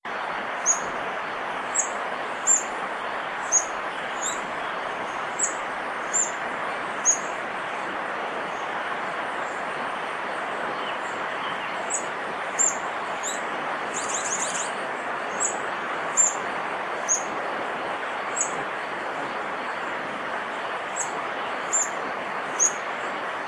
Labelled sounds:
Saw-billed Hermit (Ramphodon naevius)
- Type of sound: song
- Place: Reserva Natural Salto Morato, Guaraqueçaba, Paraná, Brazil
- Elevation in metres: 30
- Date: 2014-01-10 17:00